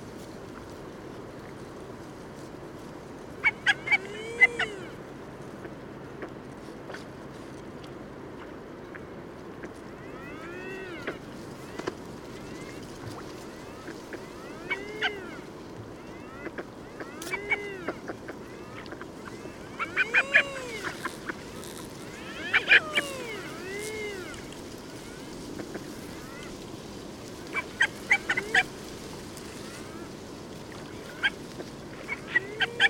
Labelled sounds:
Common Pochard (Aythya ferina)